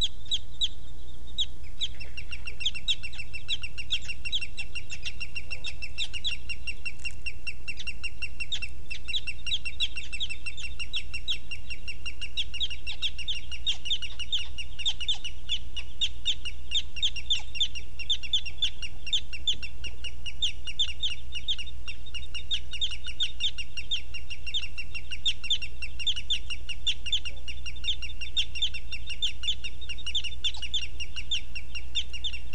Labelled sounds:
Common Greenshank (Tringa nebularia)
- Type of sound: call